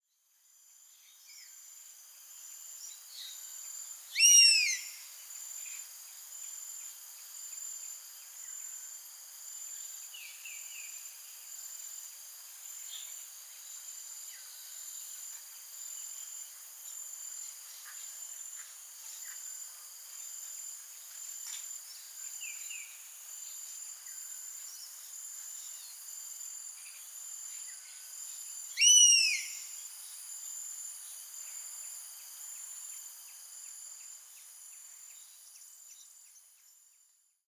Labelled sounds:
Crested Honey Buzzard (Pernis ptilorhynchus)
- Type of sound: call
- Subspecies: torquatus
- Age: adult
- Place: Rail Corridor, Bukit Timah, Singapore
- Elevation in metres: 20
- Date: 2022-05-26 09:30